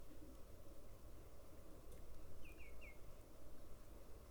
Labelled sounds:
Common Greenshank (Tringa nebularia)
- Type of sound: nocturnal flight call
- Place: West Ealing, Greater London, England, United Kingdom
- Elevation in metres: 40
- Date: 2020-07-10 01:42